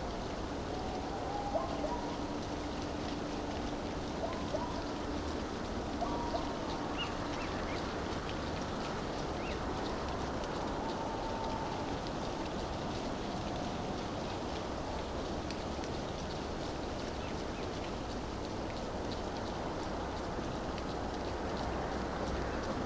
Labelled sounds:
Long-tailed Jaeger (Stercorarius longicaudus)
- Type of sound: nocturnal flight call